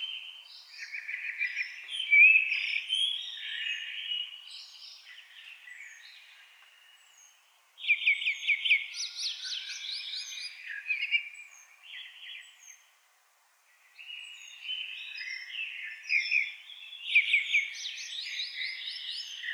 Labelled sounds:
Chinese Blackbird (Turdus mandarinus)